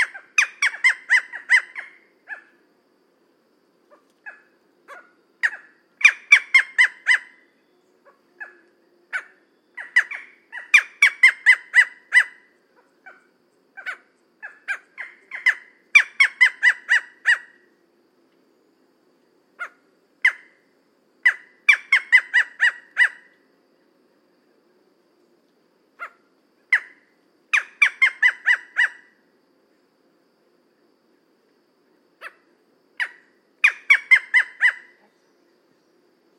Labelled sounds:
Barred Forest Falcon (Micrastur ruficollis)
- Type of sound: song